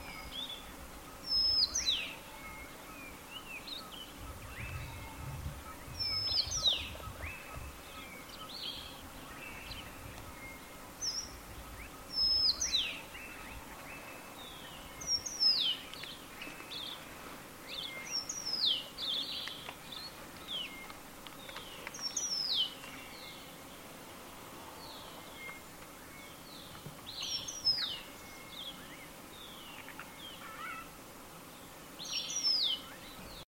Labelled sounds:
Mountain Wagtail (Motacilla clara)
- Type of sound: call, song
- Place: Port Alfred, Western District, Eastern Cape, South Africa
- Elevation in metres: 170
- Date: 2016-08-27 10:30
- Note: A single bird seen calling and then singing while foraging on some floating water lily leaves and on the banks of a large pool